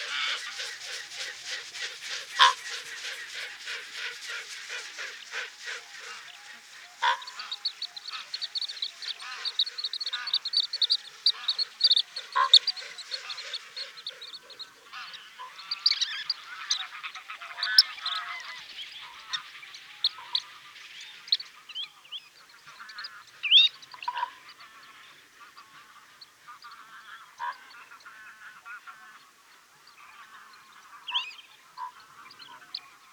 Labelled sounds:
Pacific Golden Plover (Pluvialis fulva)
- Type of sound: flight call